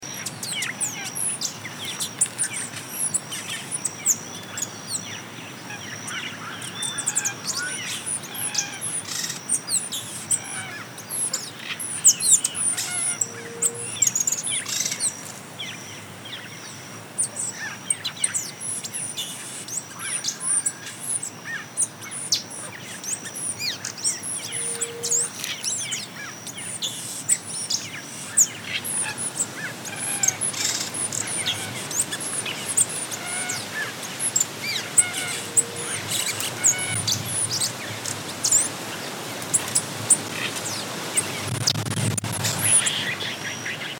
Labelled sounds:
Violaceous Euphonia (Euphonia violacea)
- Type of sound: song
- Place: Reserva Ecológica de Guapi Açu (REGUA), RJ, Brazil
- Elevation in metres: 30
- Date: 2014-09-03 15:23
- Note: Natural song with mimicry delivered from close range along wetlands trails. Some wind noise near the end. Signal amplified several dB, and noise below 100 Hz filtered